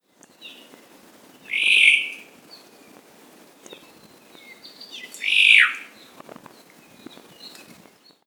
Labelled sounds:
Omao (Myadestes obscurus)
- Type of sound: call
- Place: Pu'u O'o trail, E slope Mauna Kea, Hawai'i (Big Is), HA, United States
- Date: 2011-11-14 13:02
- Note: Interval shortened